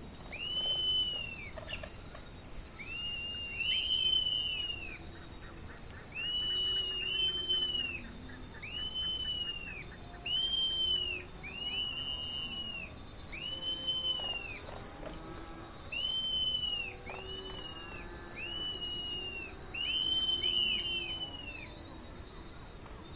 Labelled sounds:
Rusty-margined Flycatcher (Myiozetetes cayanensis)
- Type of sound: call